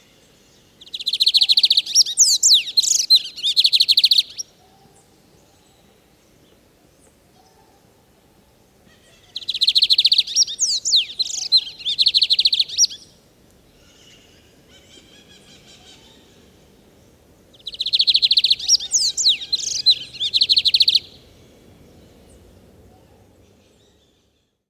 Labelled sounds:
Lined Seedeater (Sporophila lineola)
- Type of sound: song